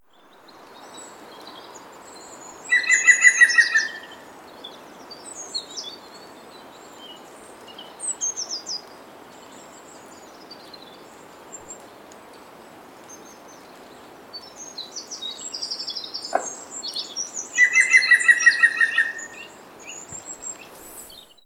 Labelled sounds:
European Green Woodpecker (Picus viridis)
- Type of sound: song
- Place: Arrondissement de Pontivy (near Saint-Aignan), Morbihan, Bretagne, France
- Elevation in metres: 80
- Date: 2020-12-15 09:30